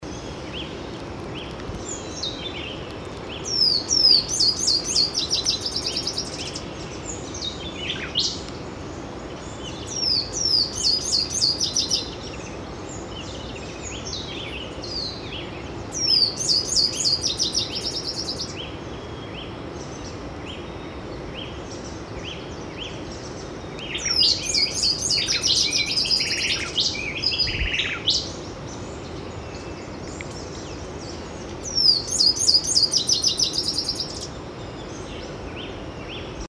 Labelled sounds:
Choco Brushfinch (Atlapetes crassus)
- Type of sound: song
- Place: Pichincha: Reserva Natural Kapari, San Miguel de los Bancos, Ecuador
- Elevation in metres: 800
- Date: 2021-03-17 06:30
- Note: En El Farallón